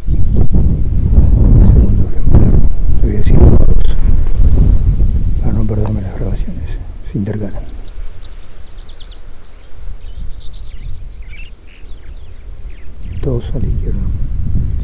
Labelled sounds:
Greater Yellow Finch (Sicalis auriventris)
- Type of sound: song